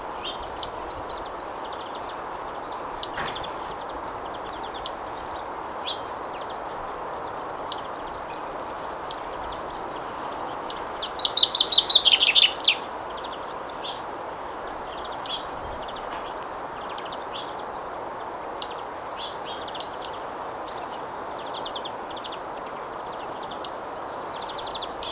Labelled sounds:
Common Chaffinch (Fringilla coelebs)